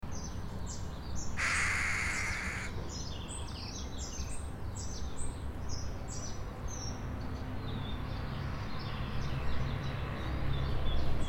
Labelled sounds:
Harris's Hawk (Parabuteo unicinctus)
- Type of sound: alarm call
- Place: Barrio Los Cardos, Exaltacion de La Cruz, Prov. Buenos Aires, Argentina
- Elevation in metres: 24
- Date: 2010-10-16 06:26